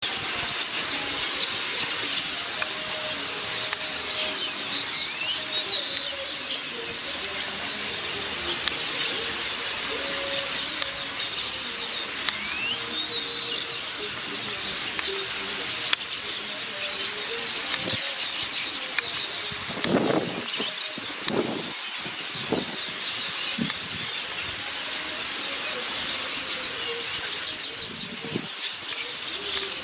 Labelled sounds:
Red Avadavat (Amandava amandava)
- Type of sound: call
- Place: Wakema (near Shwelaung), Myaungmya, Ayeyarwady, Myanmar
- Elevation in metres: 0
- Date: 2023-06-23 17:00